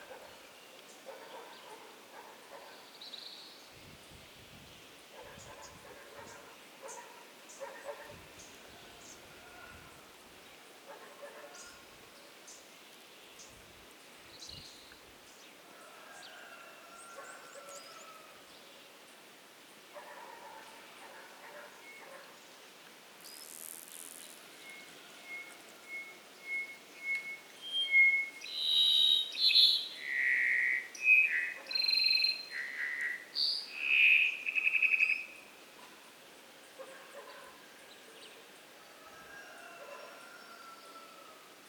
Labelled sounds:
Cuban Solitaire (Myadestes elisabeth)
- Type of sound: song